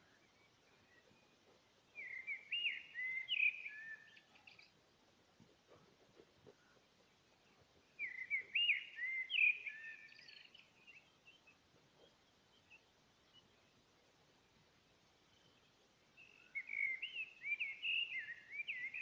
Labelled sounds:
Common Blackbird (Turdus merula)
- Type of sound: song